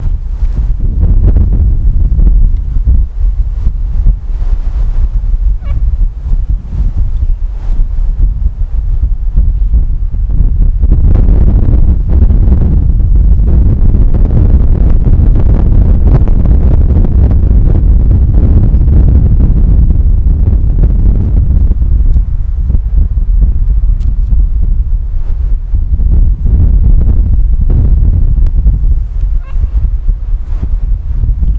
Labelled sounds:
Eurasian Teal (Anas crecca)
- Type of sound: call
- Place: 田寮洋, New Taipei City, Taiwan
- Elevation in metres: 10
- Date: 2023-01-27 13:44